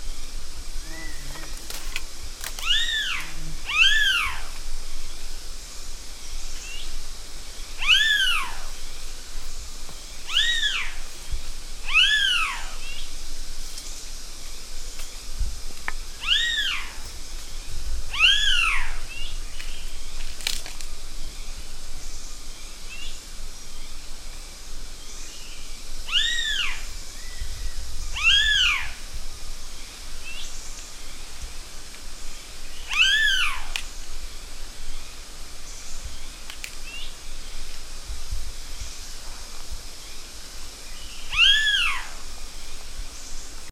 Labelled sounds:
Banded Broadbill (Eurylaimus javanicus)
- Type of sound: call